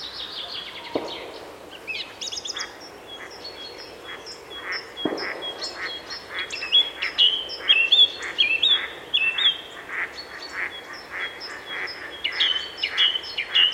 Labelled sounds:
Song Thrush (Turdus philomelos)
- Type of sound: song